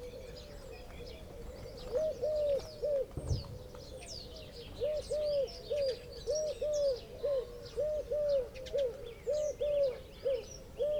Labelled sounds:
Eurasian Collared Dove (Streptopelia decaocto)